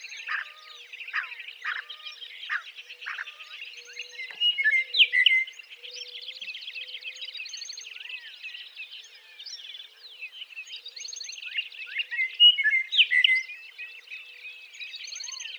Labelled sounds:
Scott's Oriole (Icterus parisorum)
- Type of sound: dawn song